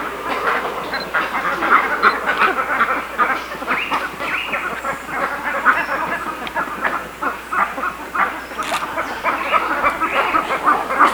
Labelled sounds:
Boat-billed Heron (Cochlearius cochlearius)
- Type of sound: call